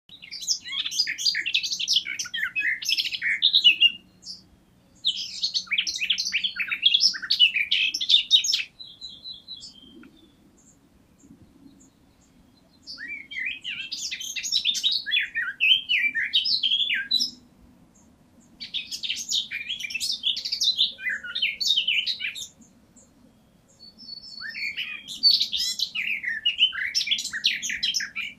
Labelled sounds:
Barred Warbler (Curruca nisoria)
- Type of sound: song
- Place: Oder-Spree (near Friedland), Brandenburg, Germany
- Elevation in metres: 60
- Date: 2015-07-11 06:50